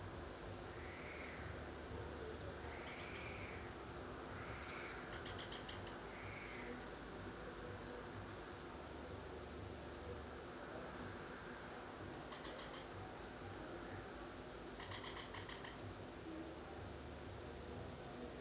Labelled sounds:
Common Moorhen (Gallinula chloropus)
- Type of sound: call, flight call, nocturnal flight call
- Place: Wijk bij Duurstede, Utrecht, Netherlands
- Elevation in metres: 4
- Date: 2021-07-17 1:55